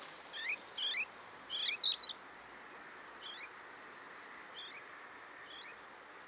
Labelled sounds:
Crested Lark (Galerida cristata)
- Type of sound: flight call
- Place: Corbreuse, Essonne, Île-de-France, France
- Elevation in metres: 150
- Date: 2020-01-18 09:00